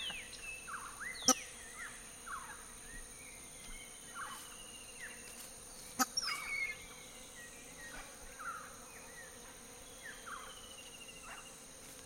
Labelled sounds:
Ocellated Turkey (Meleagris ocellata)
- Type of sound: call